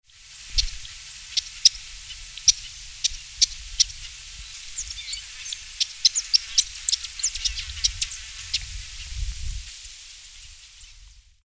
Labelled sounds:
Streak-backed Tit-Spinetail (Leptasthenura striata)
- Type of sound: call
- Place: Putre-Socorama, I Region, Chile
- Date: 2001-07-29